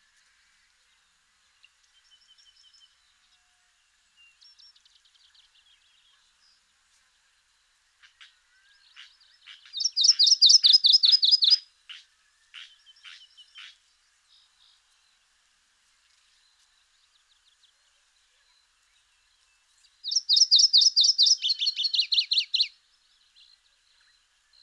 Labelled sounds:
Black-polled Yellowthroat (Geothlypis speciosa)
- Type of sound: song